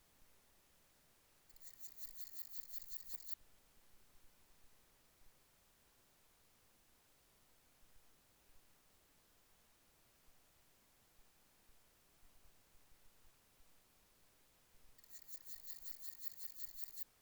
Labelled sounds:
Panaitoliko Greek Bush-cricket (Parnassiana panaetolikon)
- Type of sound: calling song
- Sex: male
- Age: adult
- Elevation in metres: 1600
- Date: 2011-08-13 20:01
- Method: studio recording
- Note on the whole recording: original filename: PAPN1103.wav, Tier in großem Drosophilaglas, Mikro darin